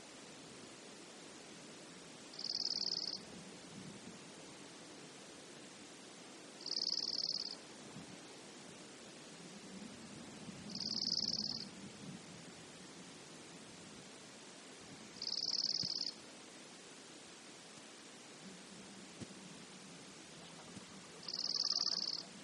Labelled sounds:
Dark-eyed Junco (Junco hyemalis)
- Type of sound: song